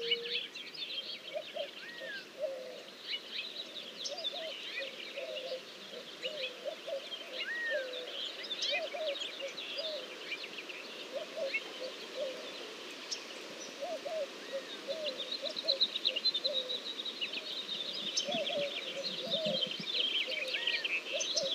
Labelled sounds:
White-winged Dove (Zenaida asiatica)
- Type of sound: song